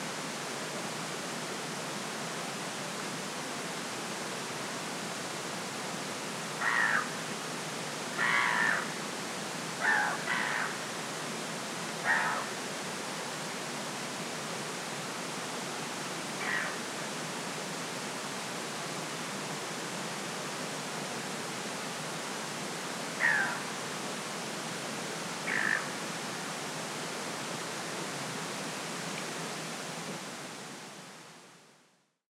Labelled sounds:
Silver Gull (Chroicocephalus novaehollandiae)
- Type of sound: flight call